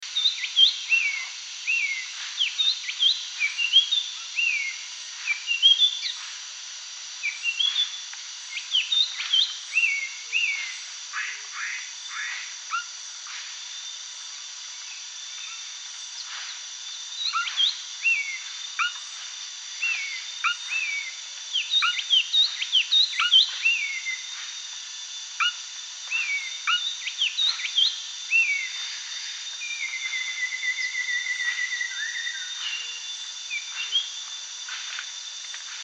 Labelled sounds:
Philippine Magpie-Robin (Copsychus mindanensis)
- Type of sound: song
- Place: Mindanao: Bislig; PICOP, Philippines
- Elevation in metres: 100
- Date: 2010-04-18
- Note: Same bird as XC268922